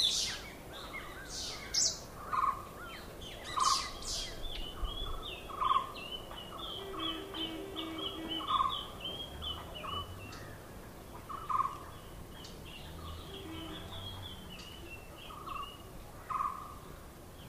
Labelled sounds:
Square-tailed Bulbul (Hypsipetes ganeesa)